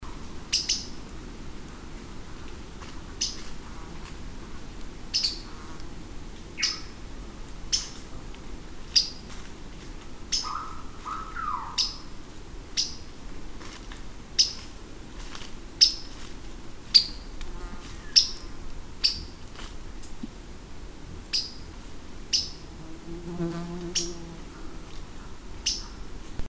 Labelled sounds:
Rufous-breasted Leaftosser (Sclerurus scansor)
- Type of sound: call
- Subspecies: scansor
- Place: Parque Estadual Intervales. Barra Grande, Brazil
- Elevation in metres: 900
- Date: 2002-08-12 12:24